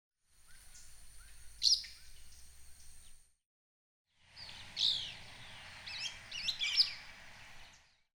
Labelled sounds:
Couch's Kingbird (Tyrannus couchii)
- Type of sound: call
- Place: Hopeville, Toledo District, Belize
- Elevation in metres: 10
- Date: 2016-12-13
- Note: Two recordings. Amplified recordings